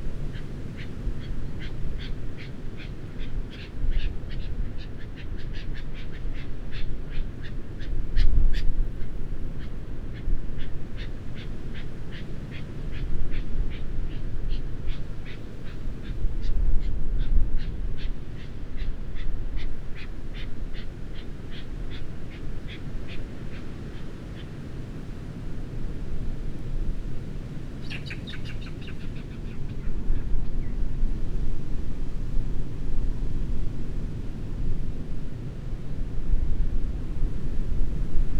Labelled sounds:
Red-legged Partridge (Alectoris rufa)
- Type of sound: call